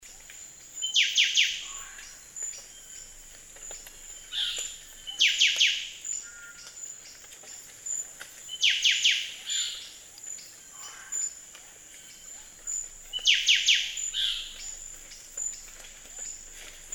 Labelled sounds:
Sooty Thicket Fantail (Rhipidura threnothorax)
- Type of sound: call
- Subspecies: threnothorax
- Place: Ok Ma road, Tabubil, Western Province, Papua New Guinea
- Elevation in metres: 750
- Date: 2007-06-25 07:14